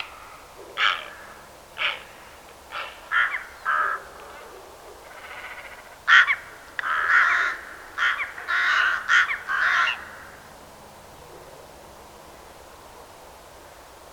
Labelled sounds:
Rook (Corvus frugilegus)
- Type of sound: call